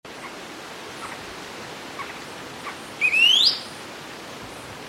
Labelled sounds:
Chestnut-capped Piha (Lipaugus weberi)
- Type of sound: song
- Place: RNA Arrierito Antioqueño, Anorí, Antioquia, Colombia
- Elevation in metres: 1750
- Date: 2007-06-12
- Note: The reserve manager claimed this was Dusky Piha, but I don't think so. Compare XC4981